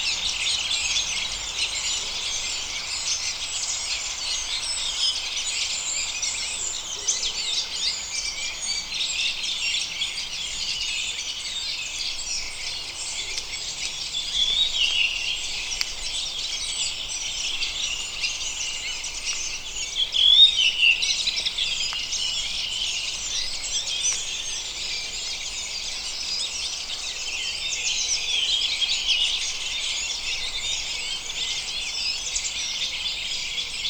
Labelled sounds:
Redwing (Turdus iliacus)
- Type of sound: call